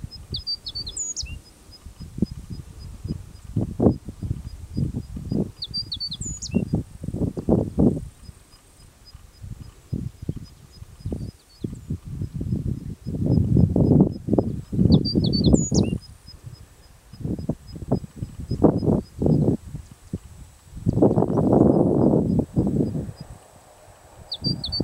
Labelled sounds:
Japanese Reed Bunting (Emberiza yessoensis)
- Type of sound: song